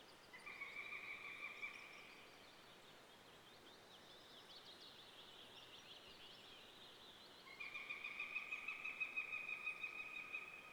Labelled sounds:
Northern Goshawk (Accipiter gentilis)
- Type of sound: call